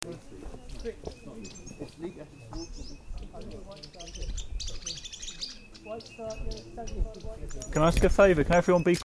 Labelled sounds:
White-throated Tyrannulet (Mecocerculus leucophrys)
- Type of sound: call, song
- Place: RNA El Dorado, Sierra de Santa Marta, Magdalena, Colombia
- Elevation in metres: 2200